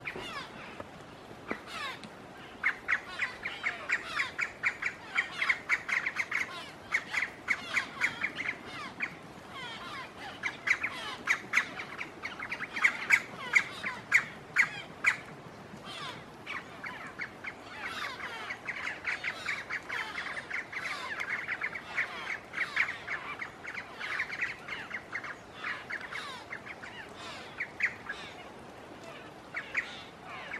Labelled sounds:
Russet-backed Oropendola (Psarocolius angustifrons)
- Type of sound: alarm call, song
- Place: V/ Patoyaco San Francisco, Putumayo, Colombia
- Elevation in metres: 1900
- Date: 2015-11-23 07:30